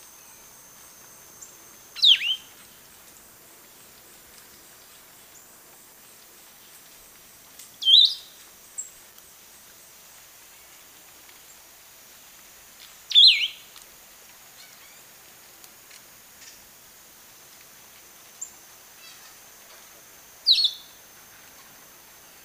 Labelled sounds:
Blue-headed Vireo (Vireo solitarius)